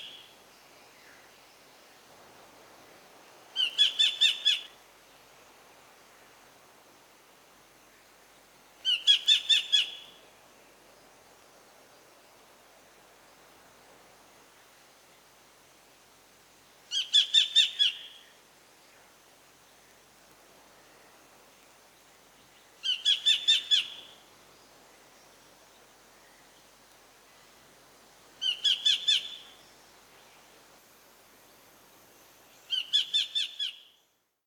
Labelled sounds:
Collared Kingfisher (Todiramphus chloris)
- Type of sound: call